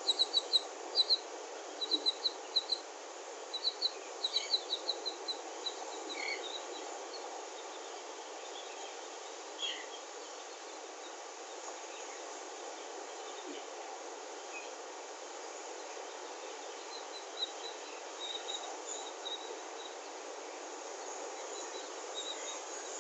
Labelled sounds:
Royal Tern (Thalasseus maximus)